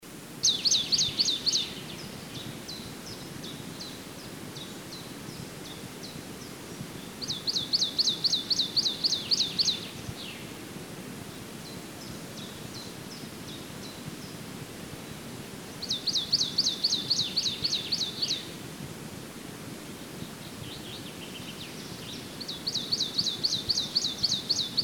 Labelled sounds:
Marsh Tit (Poecile palustris)
- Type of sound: song
- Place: Budy, Poland
- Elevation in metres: 105
- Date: 1988-06-29
- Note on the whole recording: Ref. tape 1B 131-144